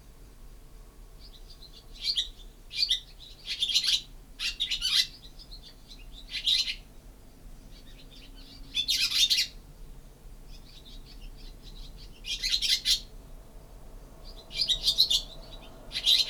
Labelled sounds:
Barn Swallow (Hirundo rustica)
- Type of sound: call